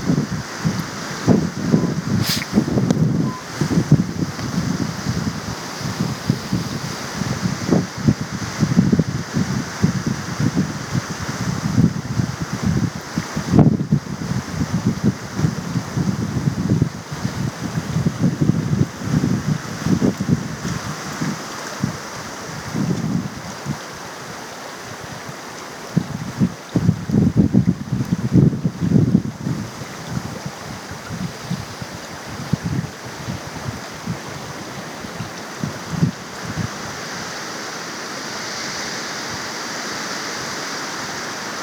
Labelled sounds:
Northern Pygmy Owl (Glaucidium californicum)
- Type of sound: call
- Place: Ash Valley - Vagrant Trap, United States
- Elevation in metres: 1600
- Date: 2017-05-12 08:01